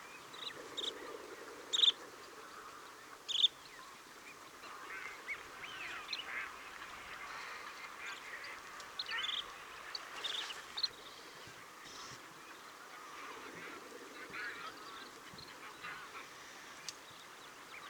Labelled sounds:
Curlew Sandpiper (Calidris ferruginea)
- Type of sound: flight call
- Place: Zavkhan, Uvs, Mongolia
- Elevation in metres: 1100
- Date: 2022-09-05 18:30